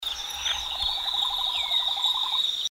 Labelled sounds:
Madagascar Nightjar (Caprimulgus madagascariensis)
- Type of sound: song
- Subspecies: madagascariensis
- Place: Andasibe, Perinet, Toamasina, Madagascar
- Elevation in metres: 950
- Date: 2013-11-06 04:30